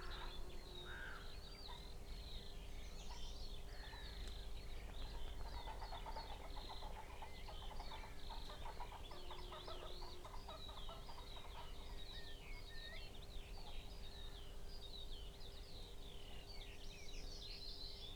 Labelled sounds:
Willow Warbler (Phylloscopus trochilus)